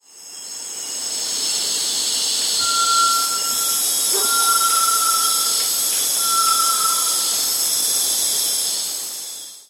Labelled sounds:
Great Tinamou (Tinamus major)
- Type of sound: song
- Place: Montsinéry-Tonnegrande, Port-Inini, French Guiana
- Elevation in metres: 10
- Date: 2019-10-23 18:00